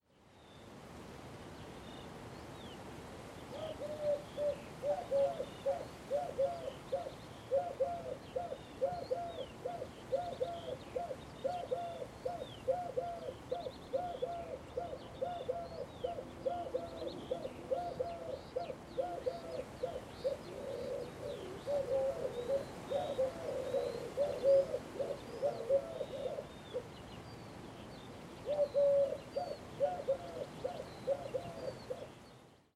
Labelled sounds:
Eurasian Collared Dove (Streptopelia decaocto)
- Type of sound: song
- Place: Montélimar, Drôme, Rhône-Alpes, France
- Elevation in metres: 70
- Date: 2015-05-15 09:30
- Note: ZOOM H2n, high and low pass filter